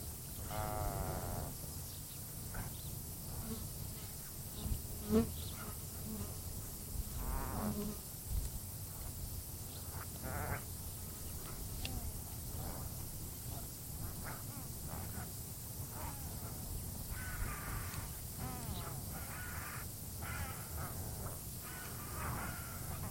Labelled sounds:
Lesser Flamingo (Phoeniconaias minor)
- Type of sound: call